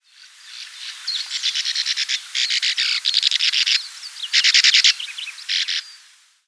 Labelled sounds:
Sand Martin (Riparia riparia)
- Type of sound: flight call, song
- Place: Levanger, Nord-Trøndelag, Norway
- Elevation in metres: 100
- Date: 2015-07-06 06:00